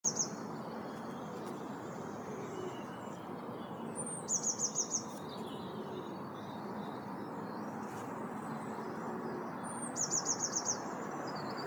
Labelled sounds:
Eurasian Blue Tit (Cyanistes caeruleus)
- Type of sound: song
- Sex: male
- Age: adult
- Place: Great Britain (near Wembley), Greater London, England, United Kingdom
- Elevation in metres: 50
- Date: 2021-05-11 05:13
- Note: I am not 100% sure what bird species it is. Only two species that I think of Coal or Blue Tit. Any help will be useful for me. Thank you